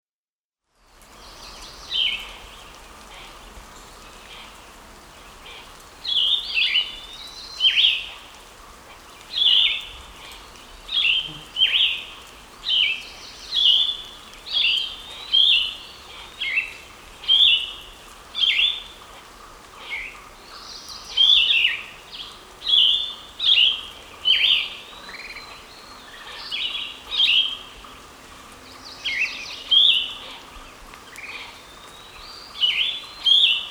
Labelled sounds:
Yellow-throated Vireo (Vireo flavifrons)
- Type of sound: song
- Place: Lambton Heritage Forest, Lambton County, Ontario, Canada
- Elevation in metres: 180
- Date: 2020-06-09 12:25